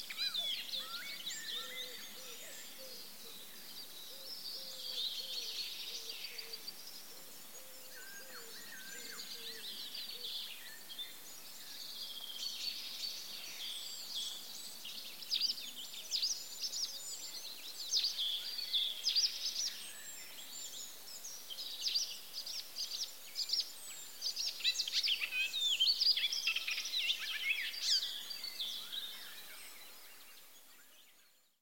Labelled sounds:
Icterine Warbler (Hippolais icterina)
- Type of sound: song